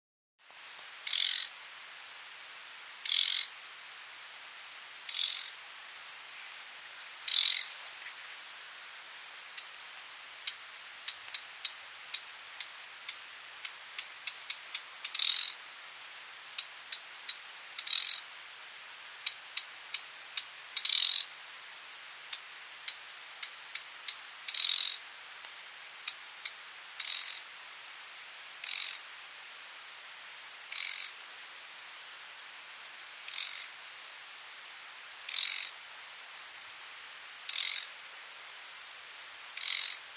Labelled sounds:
Marsh Warbler (Acrocephalus palustris)
- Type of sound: alarm call, call
- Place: Mokrzyca Wielka, Western Pomerania, Poland
- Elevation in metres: 0
- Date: 2018-08-07 11:30